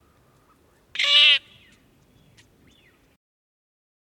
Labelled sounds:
Eurasian Teal (Anas crecca)
- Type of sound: call
- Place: Northumberland, England, United Kingdom
- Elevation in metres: 190
- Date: 2002-11-30 07:00